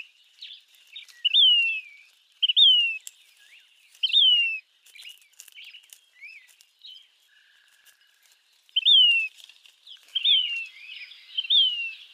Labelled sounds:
Say's Phoebe (Sayornis saya)
- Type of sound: dawn song